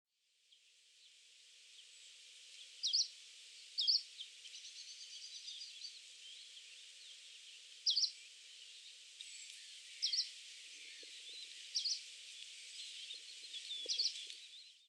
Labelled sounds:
Hume's Leaf Warbler (Phylloscopus humei)
- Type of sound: call
- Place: La Platjola, Tarragona, Catalunya, Spain
- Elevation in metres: 0
- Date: 2023-03-17 09:00